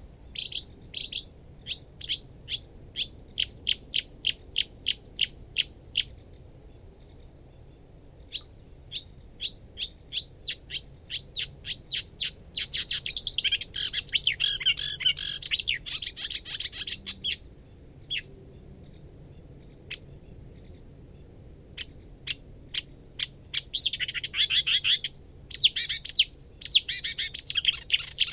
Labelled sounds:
Marsh Warbler (Acrocephalus palustris)
- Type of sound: song